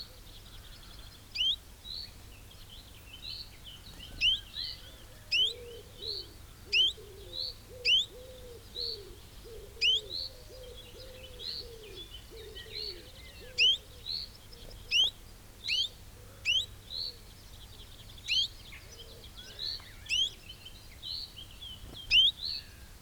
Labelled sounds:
Common Chiffchaff (Phylloscopus collybita)